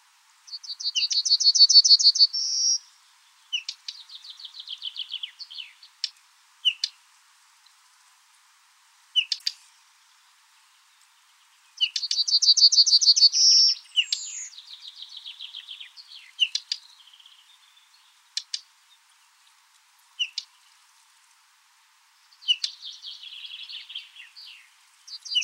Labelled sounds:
Whinchat (Saxicola rubetra)
- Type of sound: call